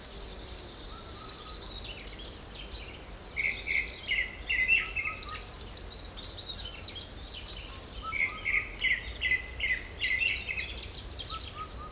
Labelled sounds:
Grey-backed Thrush (Turdus hortulorum)
- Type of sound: song